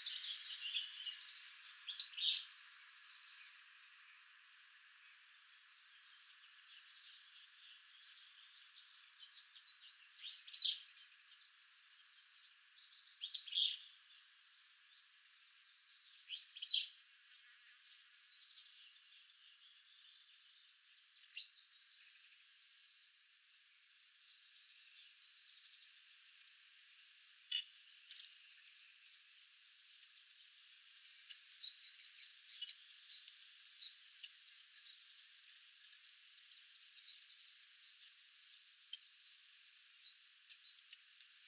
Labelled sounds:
Willow Flycatcher (Empidonax traillii)
- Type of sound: song